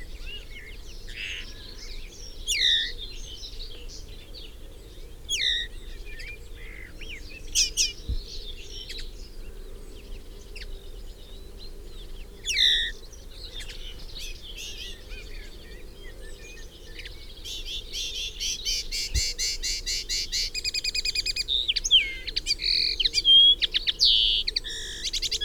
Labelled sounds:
Common Linnet (Linaria cannabina)